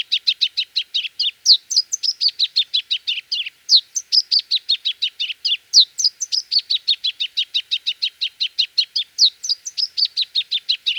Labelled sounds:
Masked Yellowthroat (Geothlypis aequinoctialis)
- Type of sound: song